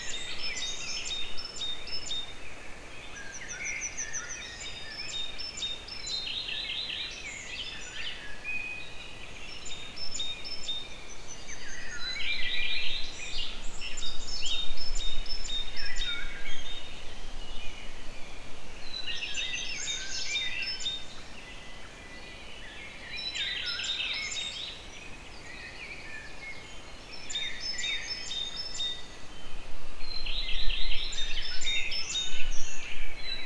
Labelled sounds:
Common Redstart (Phoenicurus phoenicurus)
- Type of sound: song